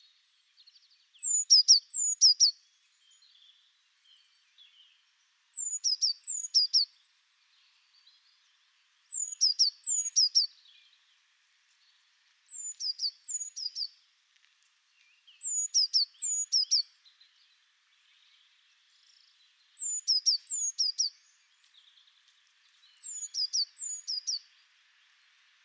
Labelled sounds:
Eurasian Blue Tit (Cyanistes caeruleus)
- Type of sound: song
- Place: Plélan-le-Grand, Ille-et-Vilaine, Bretagne, France
- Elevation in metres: 110
- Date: 2021-02-21 12:46
- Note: Tascam DR05 and Dodotronic parabole. Near the nest